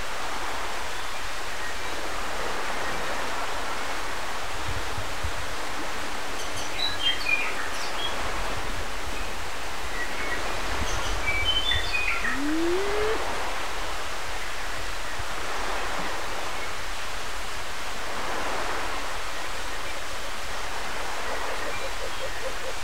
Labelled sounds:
New Zealand Pigeon (Hemiphaga novaeseelandiae)
- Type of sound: call